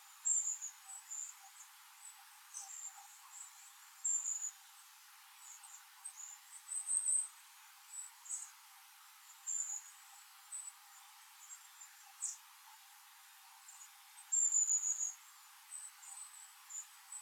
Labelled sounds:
Long-tailed Tit (Aegithalos caudatus)
- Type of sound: call